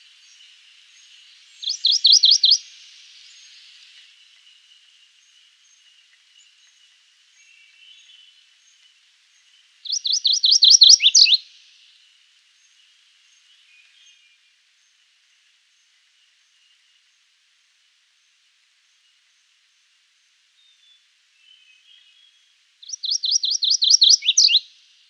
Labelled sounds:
Mourning Warbler (Geothlypis philadelphia)
- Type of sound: song